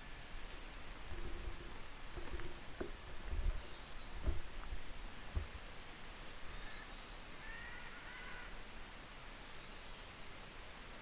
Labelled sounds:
Pale-bellied Hermit (Phaethornis anthophilus)
- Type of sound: call